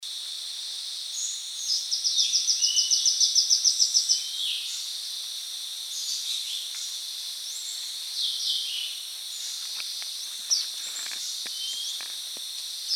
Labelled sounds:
Sulphur-billed Nuthatch (Sitta oenochlamys)
- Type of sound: call
- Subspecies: lilacea
- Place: Trail to plateau, Samar National Park HQ, Eastern Visayas, Philippines
- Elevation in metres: 260
- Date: 2020-02-20 13:25